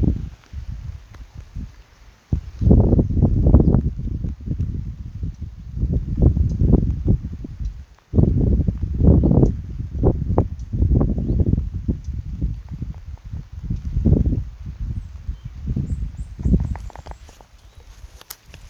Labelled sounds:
Dusky Warbler (Phylloscopus fuscatus)
- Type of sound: call